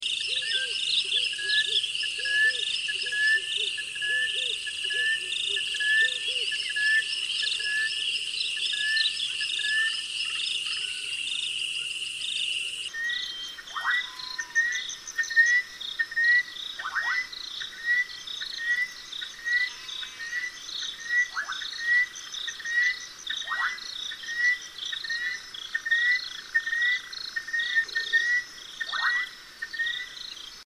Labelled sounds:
Helmeted Guineafowl (Numida meleagris)
- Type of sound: song
- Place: Witsand, South Africa
- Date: 2006-12-23